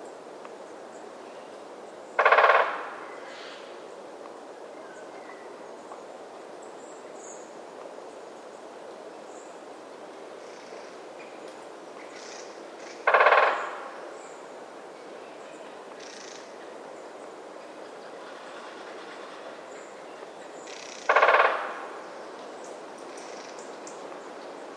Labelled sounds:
Great Spotted Woodpecker (Dendrocopos major)
- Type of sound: drumming